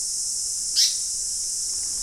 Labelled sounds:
African Paradise Flycatcher (Terpsiphone viridis)
- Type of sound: alarm call
- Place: Kakum NP, Ghana
- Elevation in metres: 140
- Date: 2001-01-17 16:00
- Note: No modification. On a trail within Kakum NP, not far (at most 2 km) from the entrance. At a small creek, where birds came down to drink